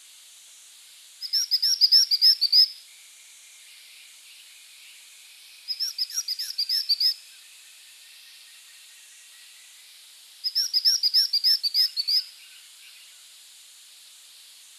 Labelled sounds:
White-bibbed Antbird (Myrmoderus loricatus)
- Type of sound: song